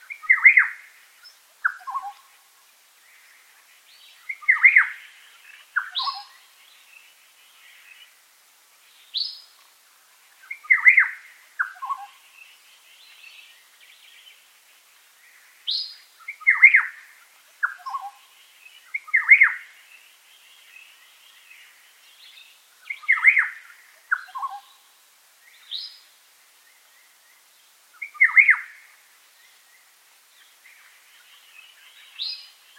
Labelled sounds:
Black-headed Oriole (Oriolus larvatus)